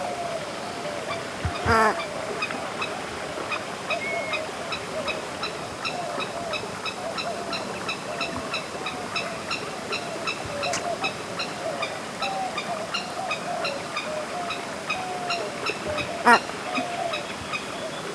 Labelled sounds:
American White Ibis (Eudocimus albus)
- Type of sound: call
- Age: adult
- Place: Chomes, Provincia de Puntarenas, Costa Rica
- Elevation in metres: 0
- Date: 2024-02-16 07:30